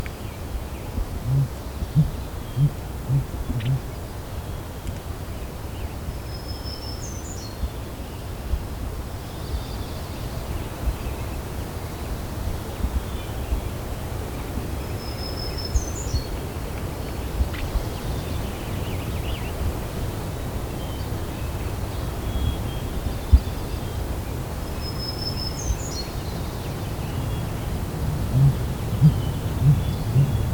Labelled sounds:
Sooty Grouse (Dendragapus fuliginosus)
- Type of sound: booming
- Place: Old Blewitt Pass, Kittitas County, Washington, United States
- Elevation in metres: 1200
- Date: 2017-06-03 10:00
- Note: Bird displaying from a perch about 15m up, He would call for a while in one location then walk to a different part of the tree, call and then move again. I watched him for an hour and he was still going when I left